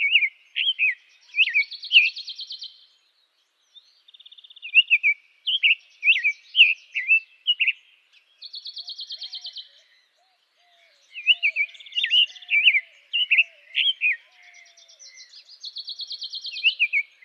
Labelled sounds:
Summer Tanager (Piranga rubra)
- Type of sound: song